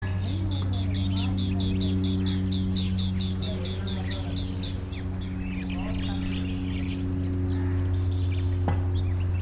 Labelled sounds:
Asian Green Bee-eater (Merops orientalis)
- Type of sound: call
- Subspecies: orientalis
- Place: Bardez (near Calangute), North Goa, Goa, India
- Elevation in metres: 10
- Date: 2014-11-12 16:30